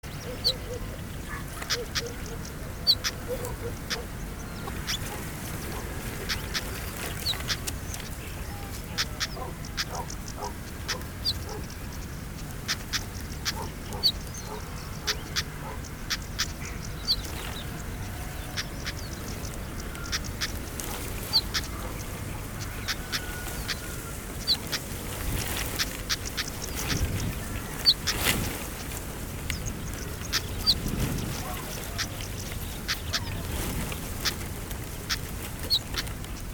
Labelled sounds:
Stejneger's Stonechat (Saxicola stejnegeri)
- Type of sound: alarm call
- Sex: female
- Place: Sibirtsevo, Chernigovskiy rayon, Primorskiy kray, Russian Federation
- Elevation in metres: 70
- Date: 2015-05-25 09:30